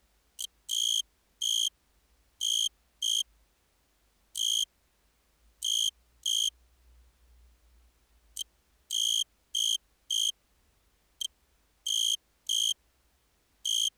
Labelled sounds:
Tree Cricket (Oecanthus pellucens)
- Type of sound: calling song
- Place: Prodromi, Cyprus
- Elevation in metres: 50
- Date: 2004-08-05